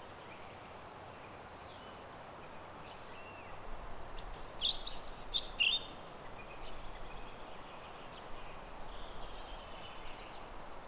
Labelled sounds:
European Pied Flycatcher (Ficedula hypoleuca)
- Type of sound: song